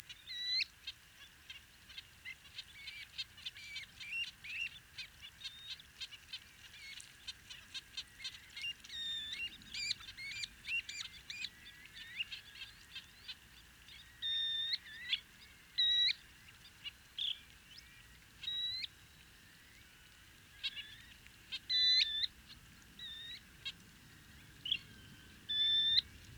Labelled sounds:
Baird's Sandpiper (Calidris bairdii)
- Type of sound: call
- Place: Laguna de Texcoco, Texcoco Municipality, Estado de México, Mexico
- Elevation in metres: 2200
- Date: 2022-08-16 10:45